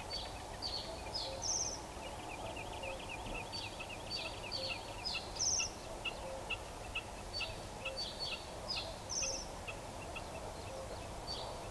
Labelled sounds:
Common Reed Bunting (Emberiza schoeniclus)
- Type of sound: song